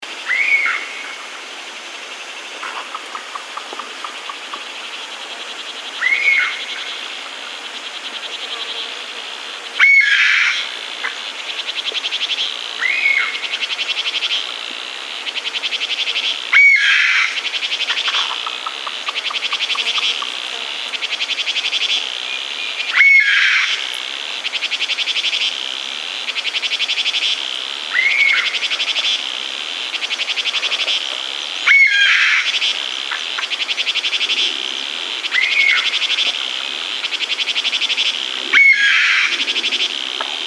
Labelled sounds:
Chinese Bamboo Partridge (Bambusicola thoracicus)
- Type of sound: call
- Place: Shangrao Shi, Jiangxi Sheng, China
- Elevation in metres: 140
- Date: 2019-05-16 09:30